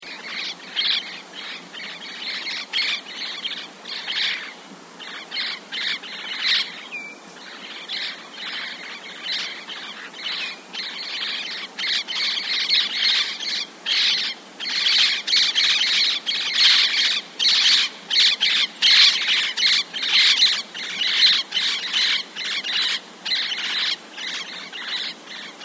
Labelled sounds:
Red-billed Parrot (Pionus sordidus)
- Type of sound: flight call
- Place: Siberia, Santa Cruz 2300 -, Bolivia
- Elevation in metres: 2700
- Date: 1996-10-17